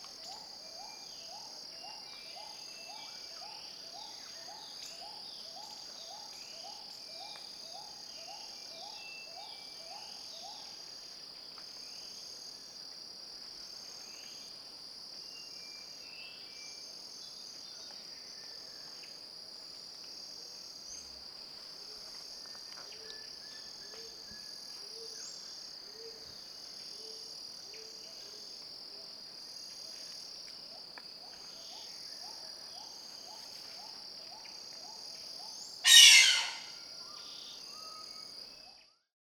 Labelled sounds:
Wattled Brushturkey (Aepypodius arfakianus)
- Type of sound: call